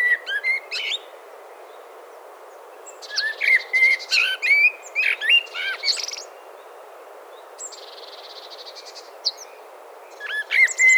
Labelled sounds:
Common Blackbird (Turdus merula)
- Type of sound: song